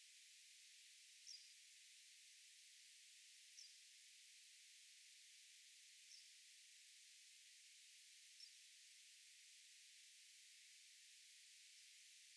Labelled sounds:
Ortolan Bunting (Emberiza hortulana)
- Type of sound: nocturnal flight call
- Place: Osona (near Prats de Lluçanès), Barcelona, Catalunya, Spain
- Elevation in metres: 700
- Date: 2021-04-18 02:38